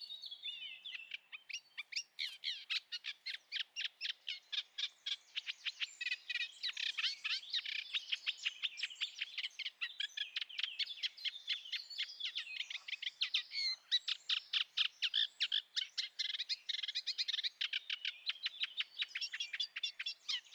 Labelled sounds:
Eurasian Reed Warbler (Acrocephalus scirpaceus)
- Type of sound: song